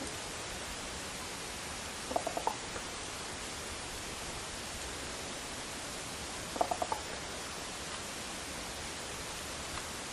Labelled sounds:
Northern Raven (Corvus corax)
- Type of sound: call
- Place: Comuna Cojocna, Județul Cluj, Romania
- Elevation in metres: 300
- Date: 2020-02-16 11:00